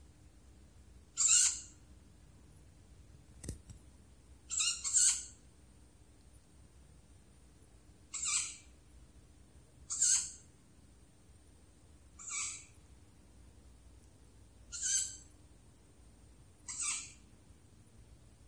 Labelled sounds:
Tawny Owl (Strix aluco)
- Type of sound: begging call
- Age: nestling
- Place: Gmina Babice (near Babice), Powiat chrzanowski, małopolskie, Poland
- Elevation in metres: 220
- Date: 2020-05-09 21:15
- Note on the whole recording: Three Strix aluco pull. sitting on oak in moist forest, near tree hollow. 0:58-splash by Castor fiber